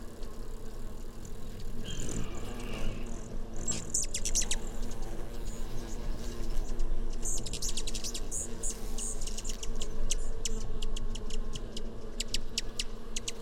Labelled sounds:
Rufous Hummingbird (Selasphorus rufus)